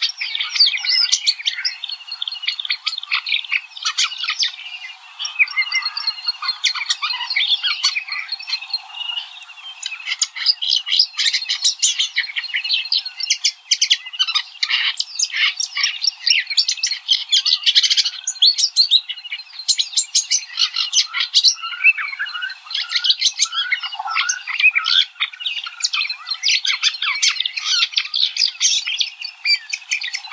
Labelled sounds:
Marsh Warbler (Acrocephalus palustris)
- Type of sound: song